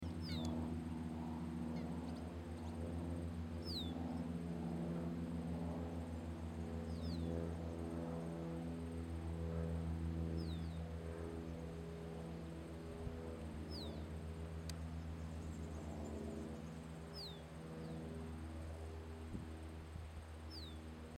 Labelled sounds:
Musk Duck (Biziura lobata)
- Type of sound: call
- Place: Werribee Treatment Plant, Victoria, Australia
- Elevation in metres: 0
- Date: 2012-03-26 09:00
- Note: A bird calling near a wetland. I originally thought this was a Horsefield's Bronze Cuckoo but I'm wondering if it should be Musk Duck instead